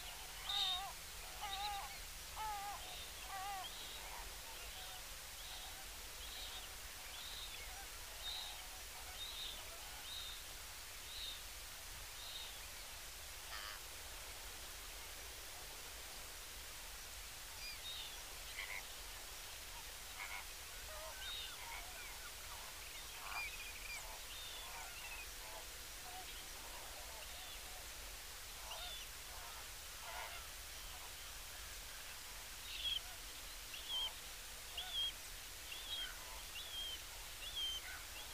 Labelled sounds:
Slender-billed Gull (Chroicocephalus genei)